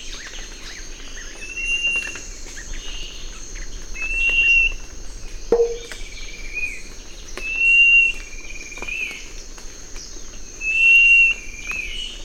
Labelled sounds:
Tawny-crowned Greenlet (Tunchiornis ochraceiceps)
- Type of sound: song